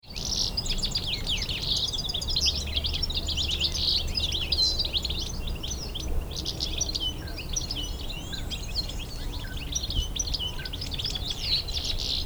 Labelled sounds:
European Goldfinch (Carduelis carduelis)
- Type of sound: call, song
- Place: Richmond, New South Wales, Australia
- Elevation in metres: 10
- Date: 2016-08-14 14:30
- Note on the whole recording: Twenty or so birds around waterhole